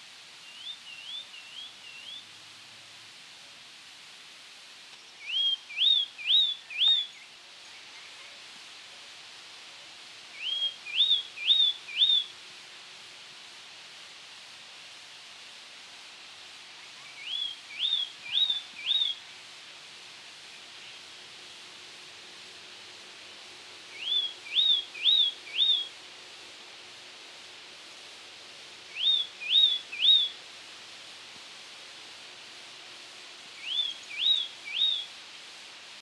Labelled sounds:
Masked Gnatcatcher (Polioptila dumicola)
- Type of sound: song